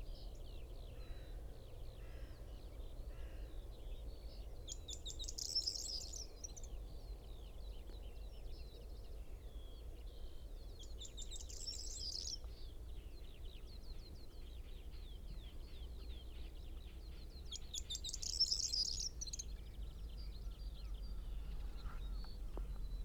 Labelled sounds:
Corn Bunting (Emberiza calandra)
- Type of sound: song